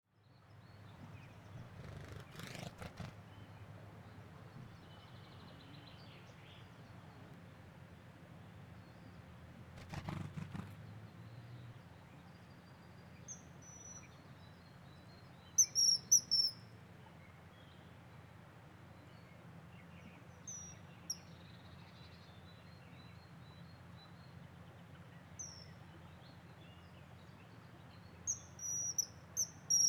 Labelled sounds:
Common Kingfisher (Alcedo atthis)
- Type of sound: call
- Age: adult
- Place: Västra Götalands län, Sweden
- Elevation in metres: 90
- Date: 2019-04-20 13:05